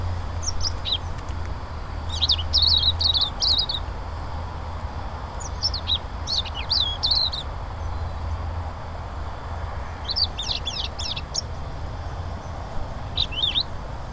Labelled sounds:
Silvereye (Zosterops lateralis)
- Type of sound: song
- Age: adult
- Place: Dee Why, Northern Beaches Council, New South Wales, Australia
- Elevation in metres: 10
- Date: 2020-02-24 09:00
- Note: No modification. A Silvereye was singin from a small bush